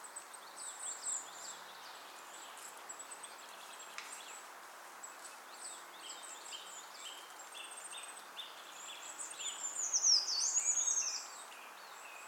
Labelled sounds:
Eurasian Treecreeper (Certhia familiaris)